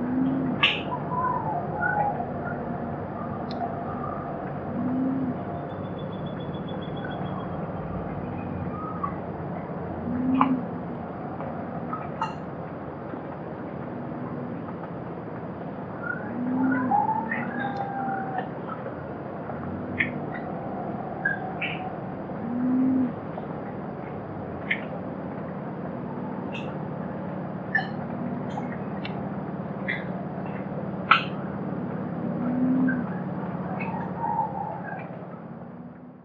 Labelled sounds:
White-crested Tiger Heron (Tigriornis leucolopha)
- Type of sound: song